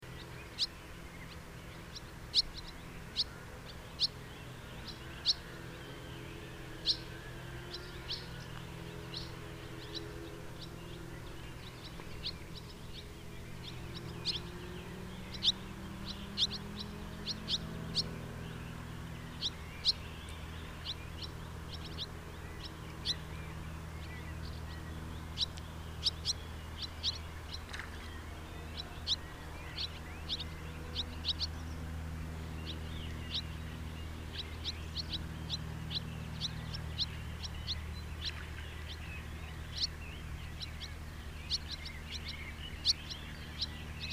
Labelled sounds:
Barn Swallow (Hirundo rustica)
- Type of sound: call
- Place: Warszawa, Wisła przy ul. Odkryta, Poland
- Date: 2012-06-17 20:52
- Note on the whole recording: while feeding by the willow bushes, hanging over the Vistula River